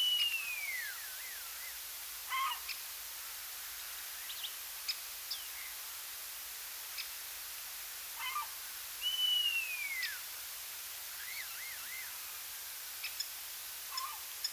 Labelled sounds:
Common Starling (Sturnus vulgaris)